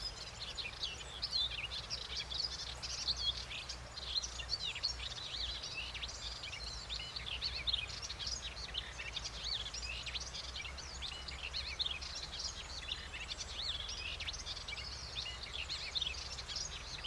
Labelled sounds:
Melodious Warbler (Hippolais polyglotta)
- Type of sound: song